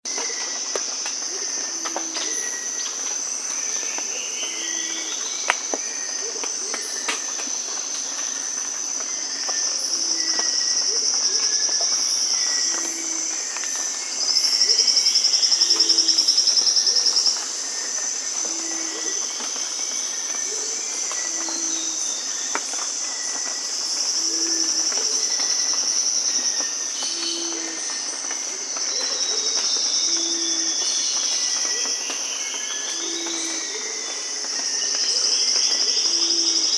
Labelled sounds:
Ruddy Quail-Dove (Geotrygon montana)
- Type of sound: song
- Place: Sacha Lodge, Sucumbios, Ecuador
- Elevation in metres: 250
- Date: 2009-02-22 06:30
- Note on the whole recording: Natural song from an unseen bird in understory of humid transitional forest